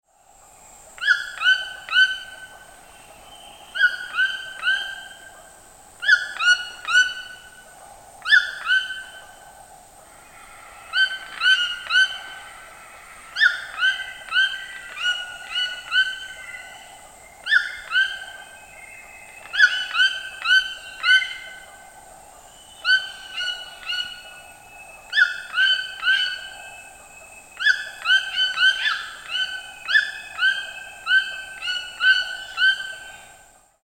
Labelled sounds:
White-throated Toucan (Ramphastos tucanus)
- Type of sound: song?
- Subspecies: tucanus
- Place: Reserve Naturelle de la Trinite, French Guiana
- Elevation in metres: 150
- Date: 2009-10-19